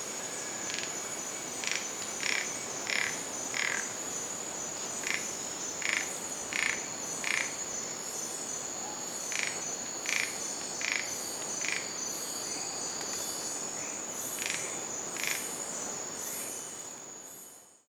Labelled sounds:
Guianan Toucanet (Selenidera piperivora)
- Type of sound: bill noise